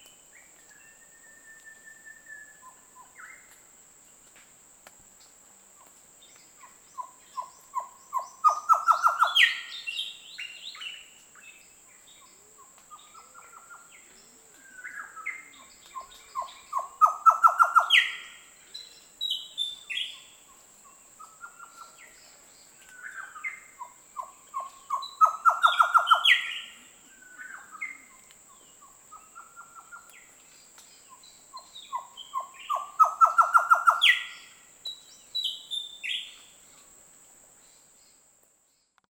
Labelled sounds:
Grey Shrikethrush (Colluricincla harmonica)
- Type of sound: song